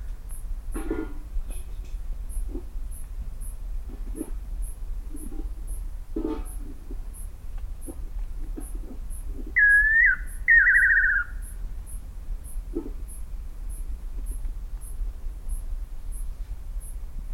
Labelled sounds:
Black-shouldered Nightjar (Caprimulgus nigriscapularis)
- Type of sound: song